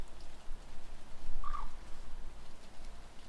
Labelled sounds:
Common Moorhen (Gallinula chloropus)
- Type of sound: call
- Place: Kreisfreie Stadt Erlangen (near Erlangen), Mittelfranken, Bayern, Germany
- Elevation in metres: 300
- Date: 2021-08-30 06:06
- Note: night recording, thanks to Martin Billard for id help!